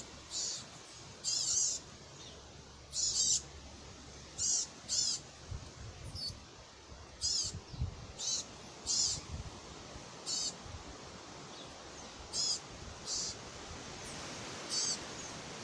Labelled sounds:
Red-legged Honeycreeper (Cyanerpes cyaneus)
- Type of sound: begging call